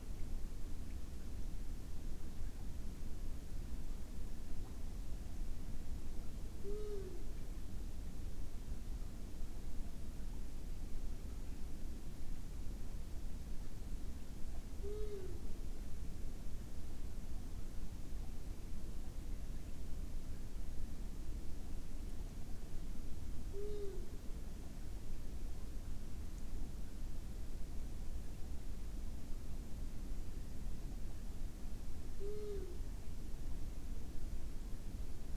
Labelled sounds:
Long-eared Owl (Asio otus)